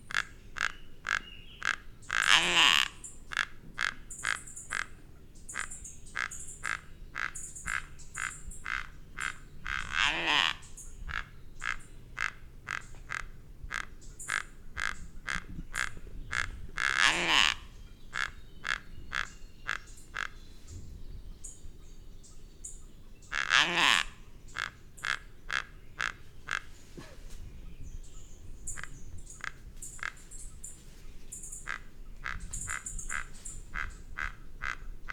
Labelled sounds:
Horned Guan (Oreophasis derbianus)